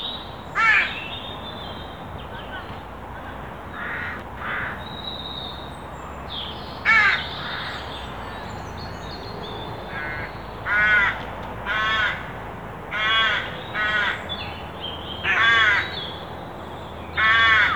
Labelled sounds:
Rook (Corvus frugilegus)